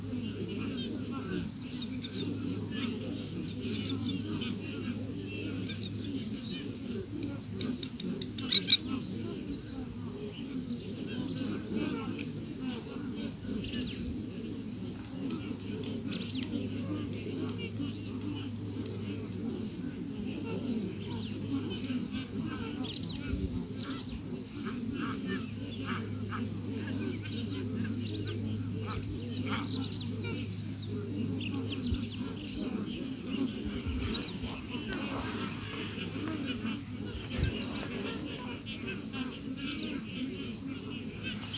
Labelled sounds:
Magpie Goose (Anseranas semipalmata)
- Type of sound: call
- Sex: female, male
- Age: adult
- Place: Holmes, Darwin Municipality, Northern Territory, Australia
- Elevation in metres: 10
- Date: 2022-10-01 08:16
- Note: muted murmurings from some 400 geese loafing in shallow wetland pool